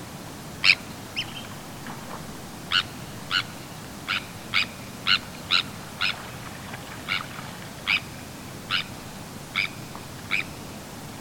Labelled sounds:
Sandwich Tern (Thalasseus sandvicensis)
- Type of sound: nocturnal flight call